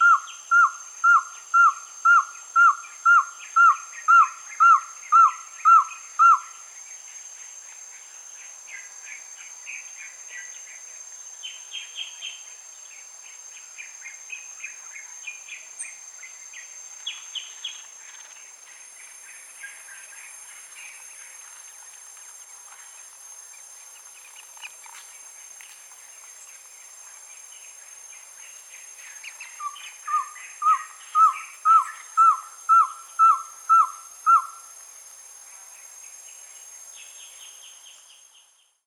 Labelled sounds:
Bar-tailed Trogon (Apaloderma vittatum)
- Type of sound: song